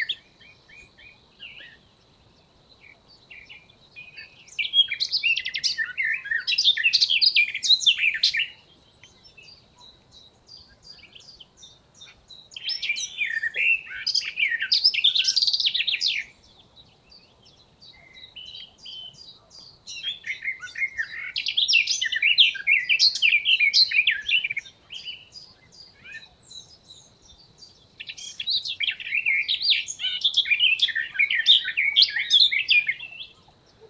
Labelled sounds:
Garden Warbler (Sylvia borin)
- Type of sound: song